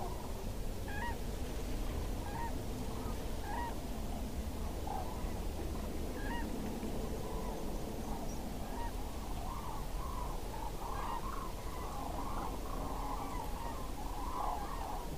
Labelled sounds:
Common Crane (Grus grus)
- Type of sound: flight call